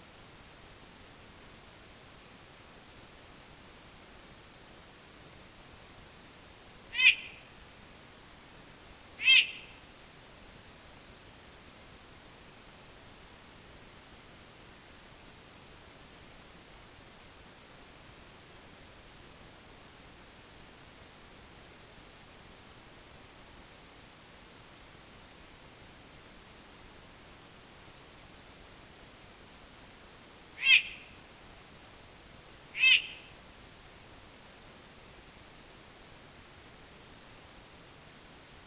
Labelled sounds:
Long-eared Owl (Asio otus)
- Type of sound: Harsh call